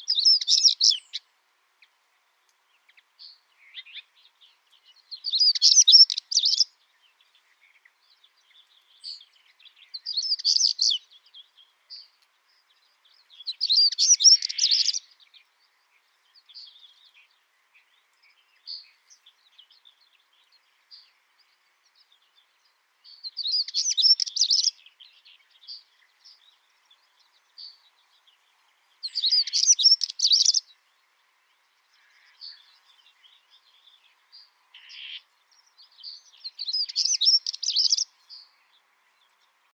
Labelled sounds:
European Stonechat (Saxicola rubicola)
- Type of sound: song